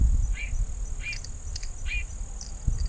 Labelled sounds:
Sharp-tailed Grass Tyrant (Culicivora caudacuta)
- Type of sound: call
- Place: Botucatu, São Paulo, Brazil
- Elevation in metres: 850
- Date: 2019-04-14 13:30